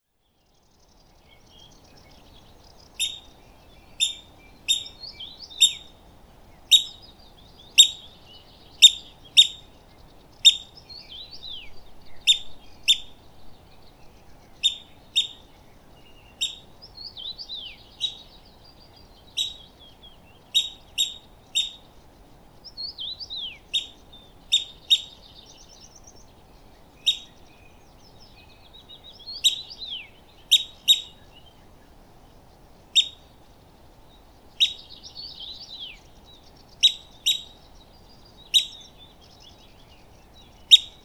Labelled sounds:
Eurasian Oystercatcher (Haematopus ostralegus)
- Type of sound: alarm call, flight call
- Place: Salinõmme, Hiiumaa vald, Hiiu maakond, Estonia
- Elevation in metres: 10
- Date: 2020-05-26 08:00
- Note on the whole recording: An alarming pair